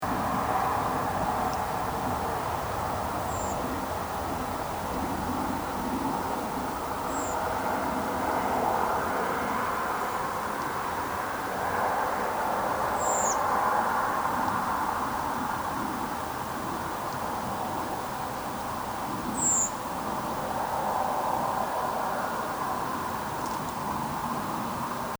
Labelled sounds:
Redwing (Turdus iliacus)
- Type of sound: nocturnal flight call
- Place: Ireland (near Ballyvolane), Wexford, County Wexford, Ireland
- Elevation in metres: 40
- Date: 2021-10-25 22:30